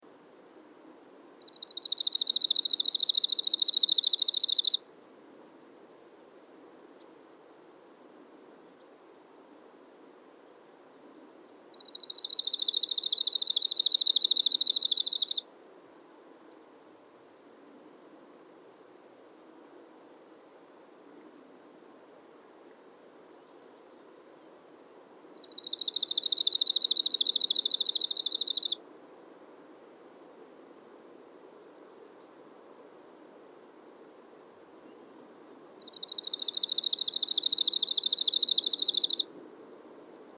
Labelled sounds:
Arctic Warbler (Phylloscopus borealis)
- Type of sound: song
- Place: Maclaran River, Denali Highway (near Cantwell), Matanuska-Susitna, Alaska, United States
- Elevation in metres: 900
- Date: 2018-06-13 10:00